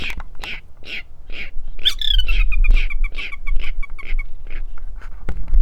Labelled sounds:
Virginia Rail (Rallus limicola)
- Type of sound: call
- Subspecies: limicola
- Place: 5 (near Coushatta), Red River Parish, Louisiana, United States
- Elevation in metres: 40
- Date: 2013-12-31 06:05
- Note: This ID of this recording has not yet been independently confirmed Missed first portion of grunt series. Also full SORA whinny beginning at 02. Recorded shortly after SORA XC215679